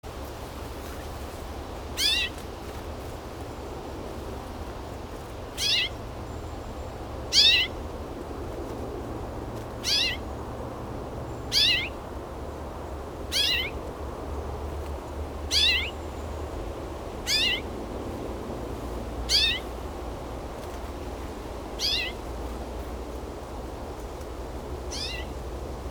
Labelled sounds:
Common Rosefinch (Carpodacus erythrinus)
- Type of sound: alarm call
- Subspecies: erythrinus
- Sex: female
- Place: Cheboksary, Gorod Cheboksary, Chuvashia, Russian Federation
- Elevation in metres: 180
- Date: 2019-07-03 10:30